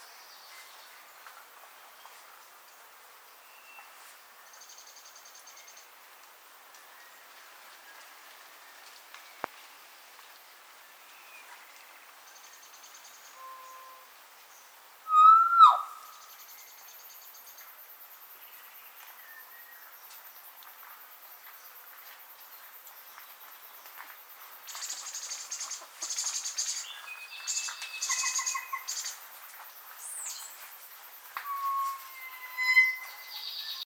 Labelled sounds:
North Island Kokako (Callaeas wilsoni)